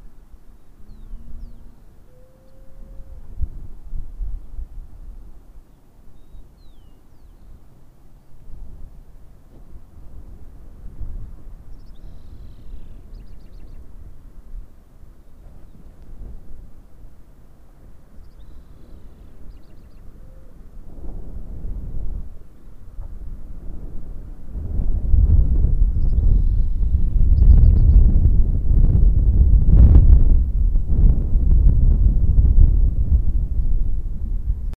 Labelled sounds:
Puna Pipit (Anthus brevirostris)
- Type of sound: song